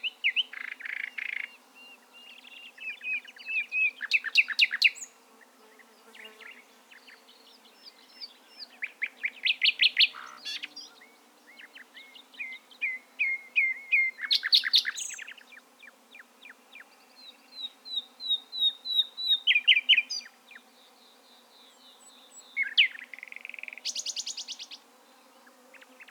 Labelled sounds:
Common Nightingale (Luscinia megarhynchos)
- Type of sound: song